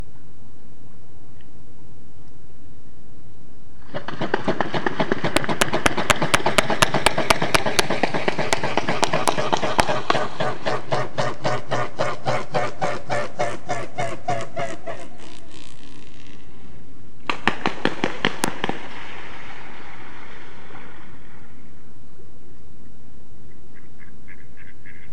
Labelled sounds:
Mute Swan (Cygnus olor)
- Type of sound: territorial display, wing clapping, wingbeats
- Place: Ireland (near Cobh), Cork, County Cork, Ireland
- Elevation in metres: 30
- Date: 2021-03-16 3:00